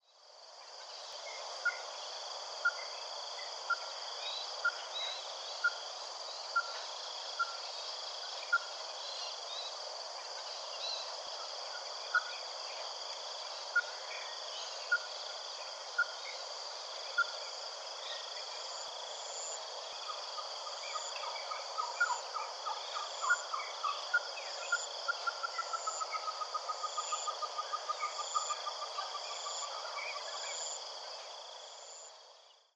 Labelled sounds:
Ruddy-breasted Crake (Zapornia fusca)
- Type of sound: song
- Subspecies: fusca
- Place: Taman Botani Shah Alam, Selangor, Malaysia
- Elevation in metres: 50
- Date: 2023-10-21 08:00